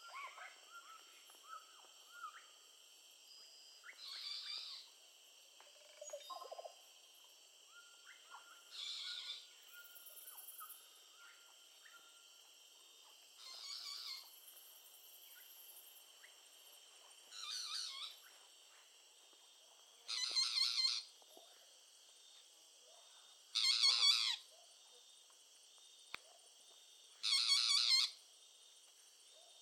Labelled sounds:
Boat-billed Flycatcher (Megarynchus pitangua)
- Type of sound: call